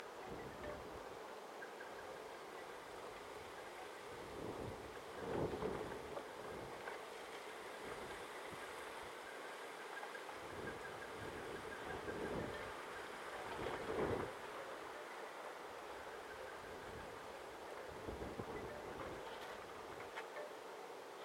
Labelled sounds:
Common Scoter (Melanitta nigra)
- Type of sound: nocturnal flight call, wing beats
- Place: Great Britain (near Croft), Leicestershire, England, United Kingdom
- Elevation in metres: 70
- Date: 2021-03-31 23:03